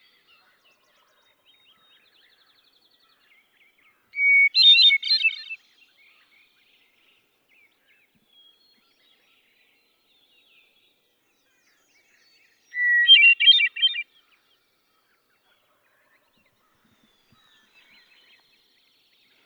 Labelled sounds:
Hermit Thrush (Catharus guttatus)
- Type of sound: song